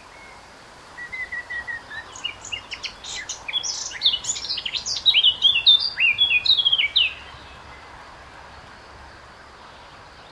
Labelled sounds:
Eurasian Blackcap (Sylvia atricapilla)
- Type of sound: song